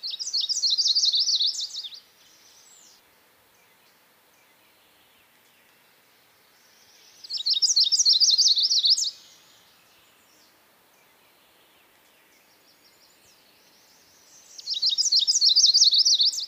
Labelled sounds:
Chestnut-sided Warbler (Setophaga pensylvanica)
- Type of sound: song